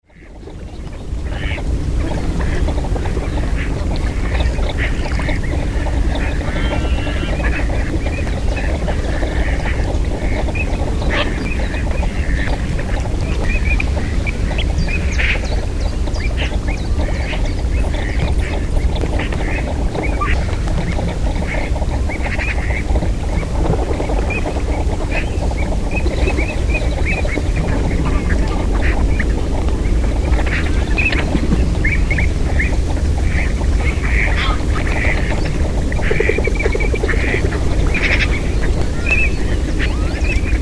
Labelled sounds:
Northern Shoveler (Spatula clypeata)
- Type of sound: call
- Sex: female, male
- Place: Mirandola, Provincia di Modena, Emilia-Romagna, Italy
- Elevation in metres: 20
- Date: 2017-03-03 13:12